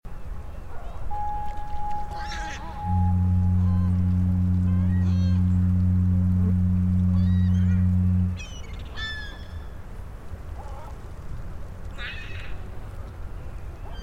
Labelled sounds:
California Gull (Larus californicus)
- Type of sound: call
- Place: Rocky Point Bird Observatory, Metchosin, Vancouver Island, BC, Canada
- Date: 2012-08-13 09:45
- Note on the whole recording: adults and juveniles; miscellaneous short calls. Recorded on a Marantz PMD661 recorder using a Sennheiser ME66 microphone